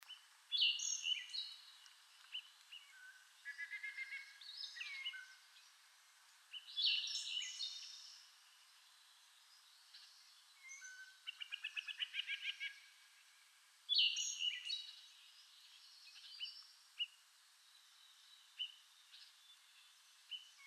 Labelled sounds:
Orange-billed Nightingale-Thrush (Catharus aurantiirostris)
- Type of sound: song
- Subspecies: clarus
- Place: Mesa El Campanero, Yécora, Sonora, Mexico
- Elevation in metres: 1900
- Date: 2018-07-28 11:41